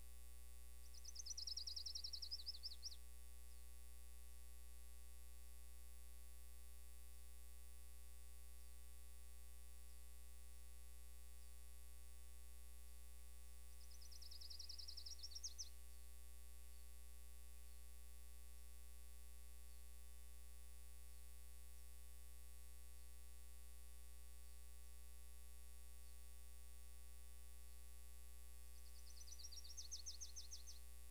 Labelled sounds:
Lucy's Warbler (Leiothlypis luciae)
- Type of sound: song